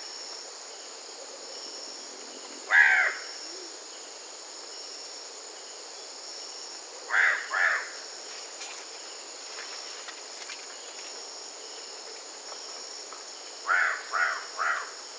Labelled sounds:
Small Crow (Corvus samarensis)
- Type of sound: call